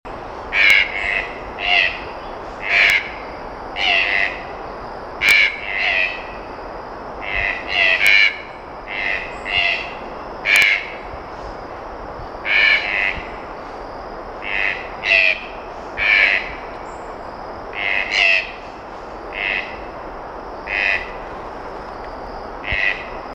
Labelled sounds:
Green-billed Toucan (Ramphastos dicolorus)
- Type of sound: call
- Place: Itatiaia NP, RJ, Brazil
- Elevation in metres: 600
- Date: 2006-06-11 15:00